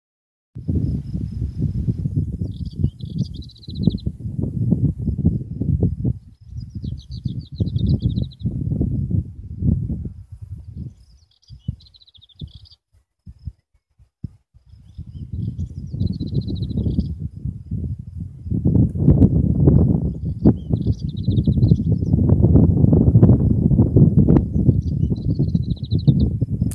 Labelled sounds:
Marmora's Warbler (Curruca sarda)
- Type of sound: song
- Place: Osona (near El Brull), Barcelona, Catalunya, Spain
- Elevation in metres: 1400
- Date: 2017-05-09 11:00